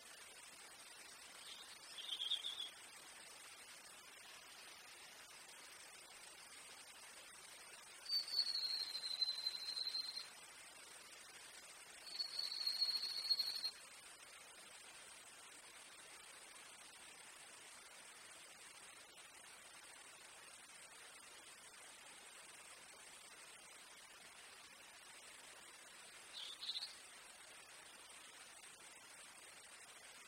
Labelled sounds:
Grey-throated Babbler (Stachyris nigriceps)
- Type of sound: call